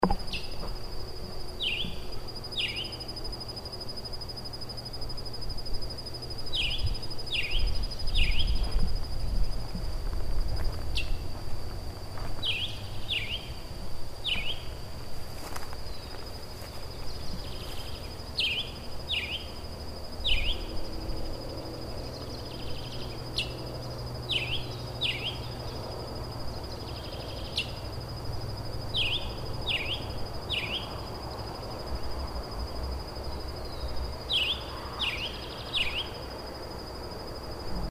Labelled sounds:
Red Tanager (Piranga flava)
- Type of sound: song
- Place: Estancia La Aurora del Palmar, Ubajay, Entre Rios, Argentina
- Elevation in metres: 40
- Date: 2011-12-17